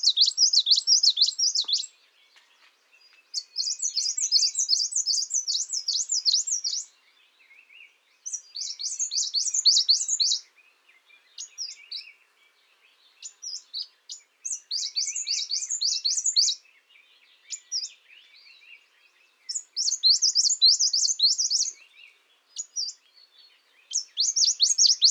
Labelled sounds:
Hartert's Leaf Warbler (Phylloscopus goodsoni)